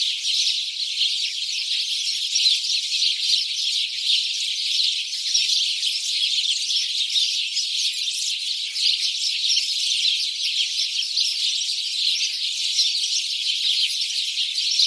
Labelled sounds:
House Sparrow (Passer domesticus)
- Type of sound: song